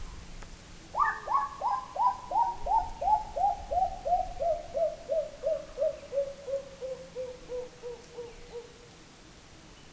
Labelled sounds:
Black-throated Huet-huet (Pteroptochos tarnii)
- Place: Parque Oncol, Los Ríos, Chile
- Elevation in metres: 130
- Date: 2017-01-16 12:00